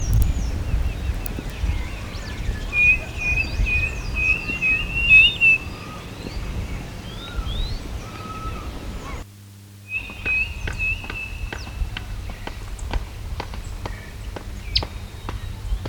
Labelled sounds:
Striped Cuckoo (Tapera naevia)
- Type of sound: song
- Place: Samaipata (1500 m asl), Bolivia
- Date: 2001-11-14
- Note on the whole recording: secondary song. Habitat: Dry forest, Scrub. Ref: CR02A507